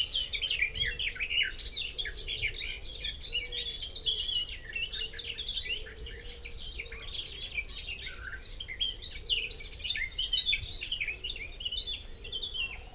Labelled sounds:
Garden Warbler (Sylvia borin)
- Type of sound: song